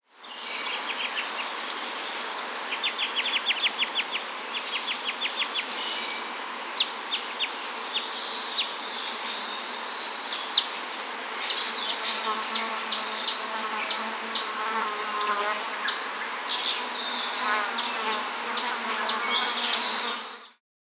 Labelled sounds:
Black-headed Honeyeater (Melithreptus affinis)
- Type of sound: call
- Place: Lune River, Huon Valley Council, Tasmania, Australia
- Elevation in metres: 50
- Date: 2020-11-18 08:00